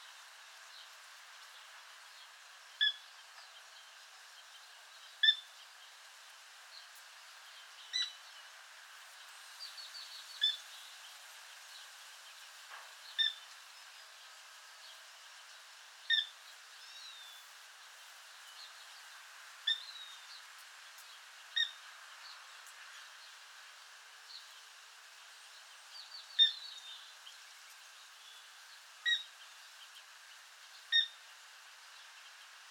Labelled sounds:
Sora (Porzana carolina)
- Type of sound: call